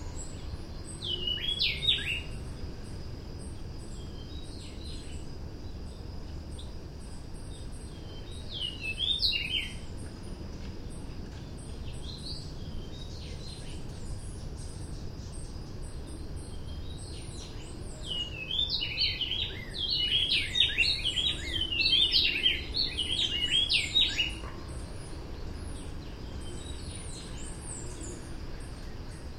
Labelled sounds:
Spot-breasted Wren (Pheugopedius maculipectus)
- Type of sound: song